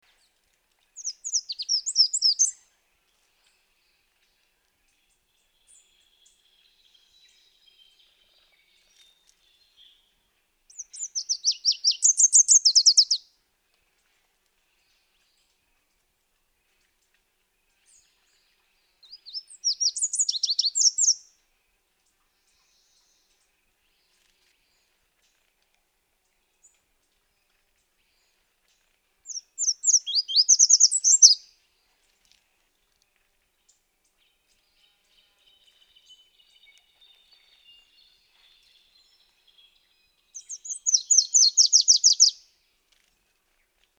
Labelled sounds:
Red Warbler (Cardellina rubra)
- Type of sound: song
- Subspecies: rubra
- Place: Cerro San Felipe, Oaxaca, Mexico
- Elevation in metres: 2900
- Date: 2015-03-17 09:15
- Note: natural vocalization; song from a bird moving high in a oak in tall pine-oak woodland